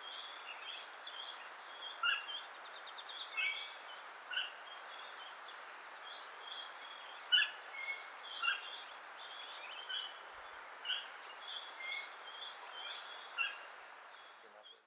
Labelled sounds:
Greater Yellownape (Chrysophlegma flavinucha)
- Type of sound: call